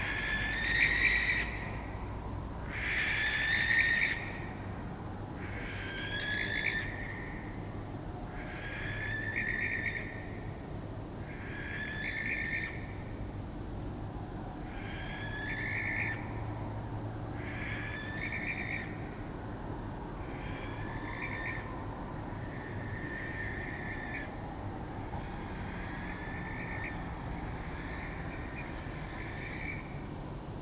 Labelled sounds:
Western Barn Owl (Tyto alba)
- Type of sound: flight call